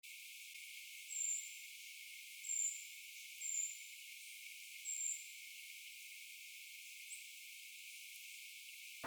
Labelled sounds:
Short-toed Treecreeper (Certhia brachydactyla)
- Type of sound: call
- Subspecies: rossocaucasica
- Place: Abchasia, Ritza, Georgia
- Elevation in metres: 900
- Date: 2014-08-22 08:30